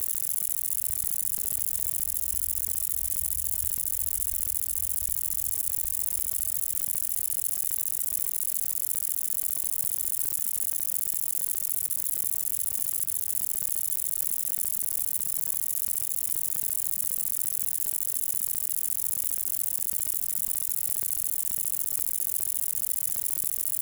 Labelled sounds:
Long-winged Conehead (Conocephalus fuscus)